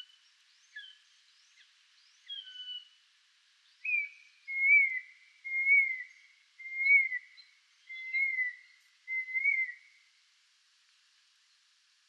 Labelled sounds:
Grey Hawk (Buteo plagiatus)
- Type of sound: song